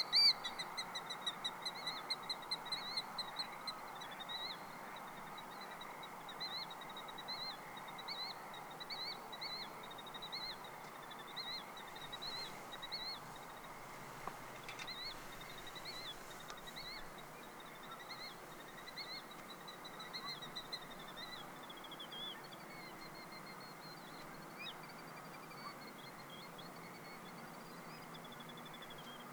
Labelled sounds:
Killdeer (Charadrius vociferus)
- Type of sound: call